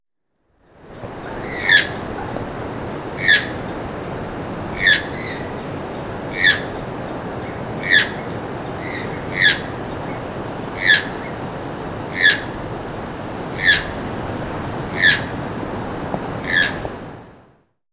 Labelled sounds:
Channel-billed Toucan (Ramphastos vitellinus)
- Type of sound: song
- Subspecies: ariel
- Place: Guarau, Peruibe, Sao Paulo, Brazil
- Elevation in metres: 30
- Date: 2021-03-04 06:40
- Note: Unfiltered natural song with a distant reply